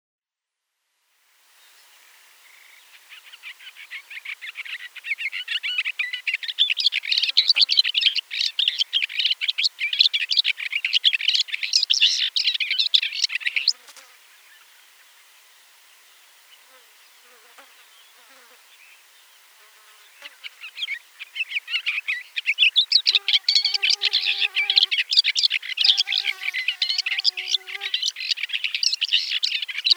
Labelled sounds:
Booted Warbler (Iduna caligata)
- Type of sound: song
- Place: Korgalzhyn region, Akmola, Kazakhstan
- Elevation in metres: 300
- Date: 2013-05-15 11:30